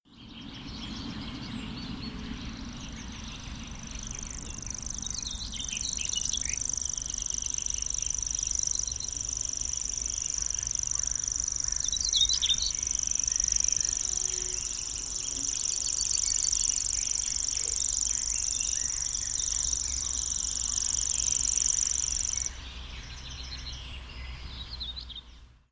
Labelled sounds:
Common Grasshopper Warbler (Locustella naevia)
- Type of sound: song
- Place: Jönköping, Jönköpings län, Sweden
- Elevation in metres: 150
- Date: 2014-05-18 07:30